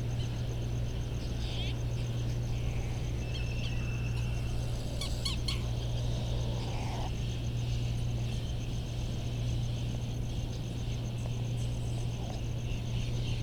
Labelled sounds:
Bonin Petrel (Pterodroma hypoleuca)